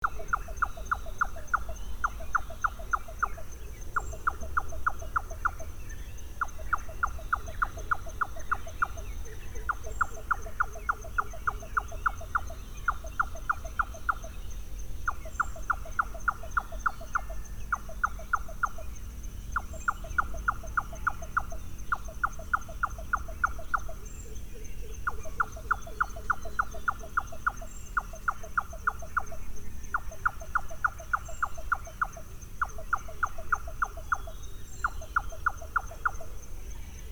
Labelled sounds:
Jungle Nightjar (Caprimulgus indicus)
- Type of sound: call
- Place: Tambdi Surla, Bhagwan Mahaveer Wildlife Sanctuary, Goa, India
- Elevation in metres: 190
- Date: 2011-03-31 06:00